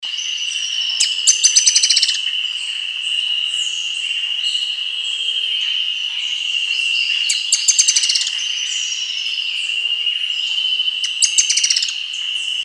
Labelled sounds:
Streak-capped Spinetail (Cranioleuca hellmayri)
- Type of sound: song
- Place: El Dorado Lodge, Santa Marta, Magdalena, Colombia
- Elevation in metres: 1900
- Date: 2019-06-02 05:33